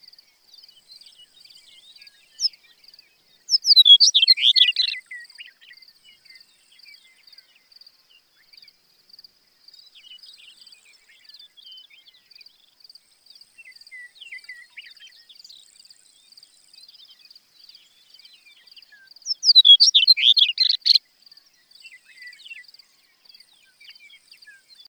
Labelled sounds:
Chestnut-collared Longspur (Calcarius ornatus)
- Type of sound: song